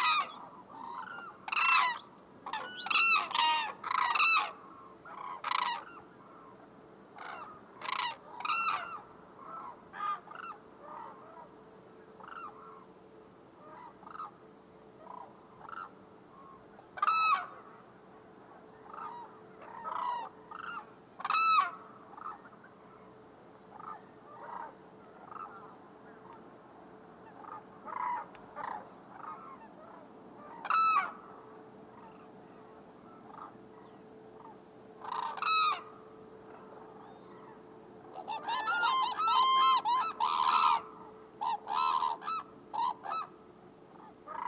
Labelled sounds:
Hooded Crane (Grus monacha)
- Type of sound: call